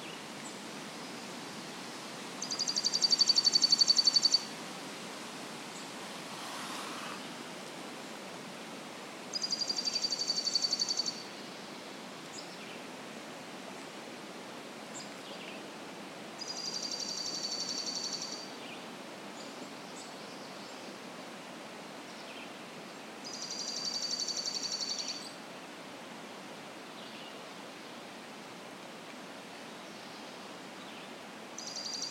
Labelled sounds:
Dark-eyed Junco (Junco hyemalis)
- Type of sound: song